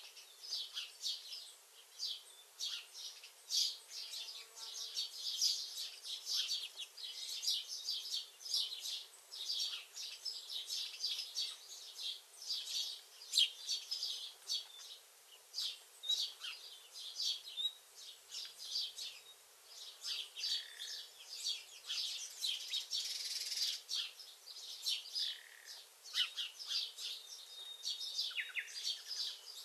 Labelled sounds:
House Sparrow (Passer domesticus)